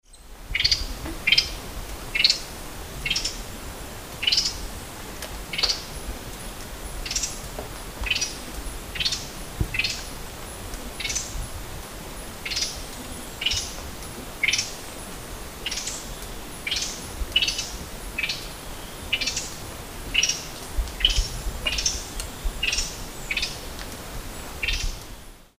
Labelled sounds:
Grey-breasted Wood Wren (Henicorhina leucophrys)
- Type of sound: alarm call
- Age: adult
- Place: Mindo, Pichincha, Ecuador
- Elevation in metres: 2050
- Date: 2020-02-17 09:00